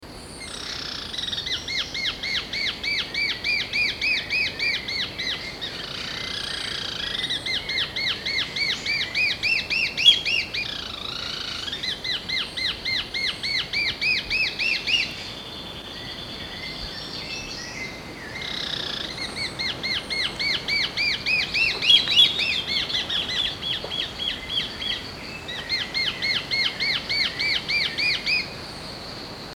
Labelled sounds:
Rufous-breasted Leaftosser (Sclerurus scansor)
- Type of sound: song
- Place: Serra de Baturité, Ceará, Brazil
- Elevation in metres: 690
- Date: 2007-01-18 06:00
- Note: reponse to playback